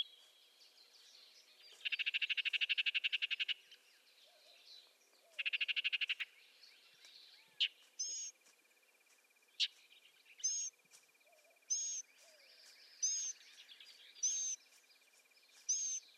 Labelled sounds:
Northern Mockingbird (Mimus polyglottos)
- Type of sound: song